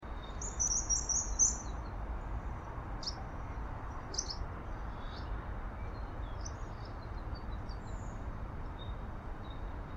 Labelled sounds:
Meadow Pipit (Anthus pratensis)
- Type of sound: flight call
- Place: Centro Urbano de Santo Tirso, Porto, Portugal
- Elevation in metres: 70
- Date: 2023-12-15 08:15